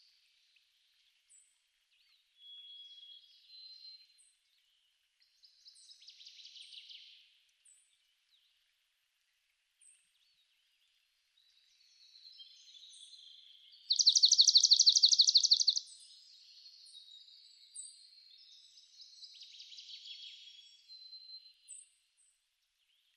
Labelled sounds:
Swamp Sparrow (Melospiza georgiana)
- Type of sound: song